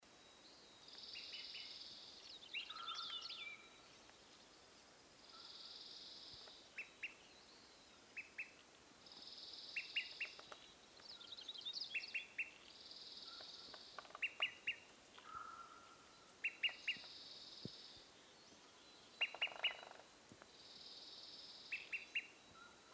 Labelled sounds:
Olive-sided Flycatcher (Contopus cooperi)
- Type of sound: call
- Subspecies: majorinus
- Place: La Corona Arriba, Sierra San Pedro Martir, Baja California, Mexico
- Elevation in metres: 2400
- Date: 2006-05-11